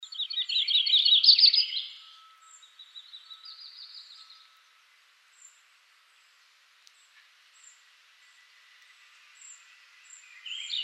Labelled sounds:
Audubon's Warbler (Setophaga auduboni)
- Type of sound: call, song
- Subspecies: auduboni
- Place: Stewart, British Columbia, Canada
- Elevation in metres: 20
- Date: 2014-06-24 11:45
- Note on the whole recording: singing while foraging to feed a fledged young nearby; looked reasonably pure, but in a hybrid zone (on the Audubon's side of it); a couple of songs over-recorded